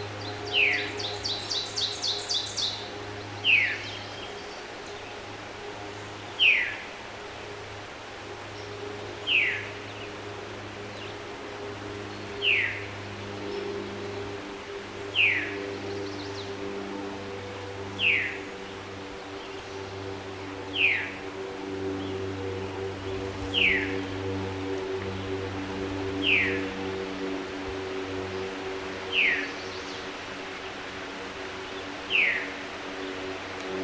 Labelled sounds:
Veery (Catharus fuscescens)